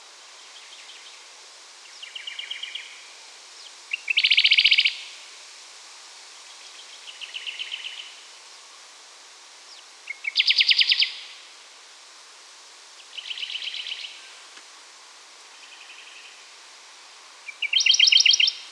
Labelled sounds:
Radde's Warbler (Phylloscopus schwarzi)
- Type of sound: song